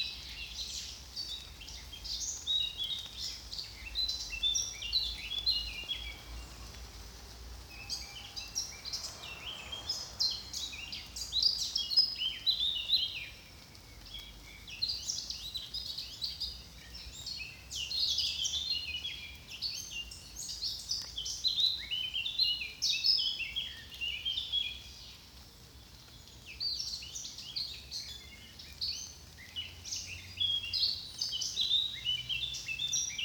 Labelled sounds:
Eurasian Blackcap (Sylvia atricapilla)